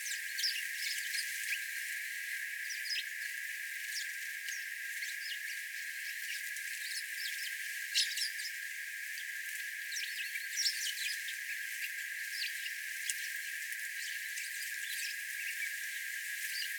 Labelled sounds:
Eurasian Tree Sparrow (Passer montanus)